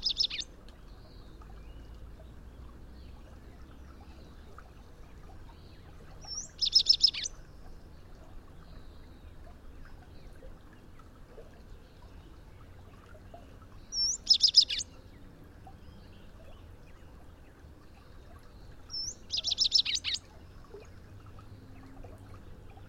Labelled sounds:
Oaxaca Sparrow (Aimophila notosticta)
- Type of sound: song